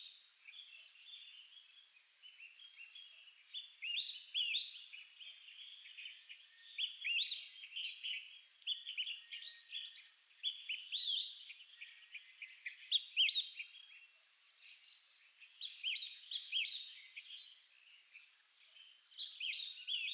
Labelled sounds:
Collared Finchbill (Spizixos semitorques)
- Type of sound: song